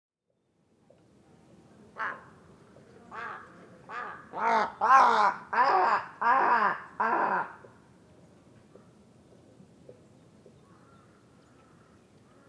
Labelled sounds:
Large-billed Crow (Corvus macrorhynchos)
- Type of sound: call
- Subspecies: intermedius
- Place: Langtang National Park (near Sing Gompa), Rasuwa, Bagmati Province, Nepal
- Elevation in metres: 3500
- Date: 2023-03-07 09:30